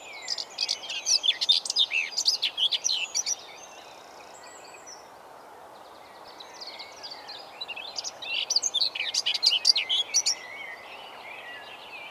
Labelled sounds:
Common Whitethroat (Curruca communis)